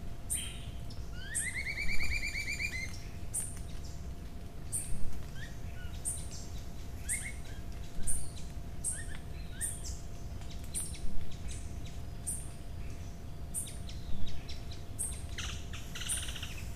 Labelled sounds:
Grey-hooded Attila (Attila rufus)
- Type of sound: song